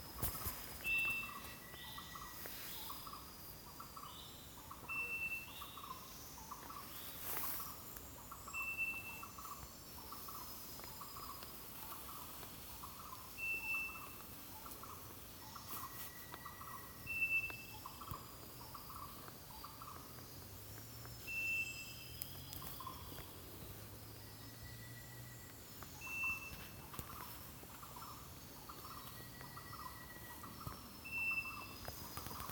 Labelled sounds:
Sumatran Wren-Babbler (Napothera albostriata)
- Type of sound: song
- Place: Kayu Aro, Kerinci, Jambi, Indonesia
- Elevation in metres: 1900
- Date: 2015-08-21 11:01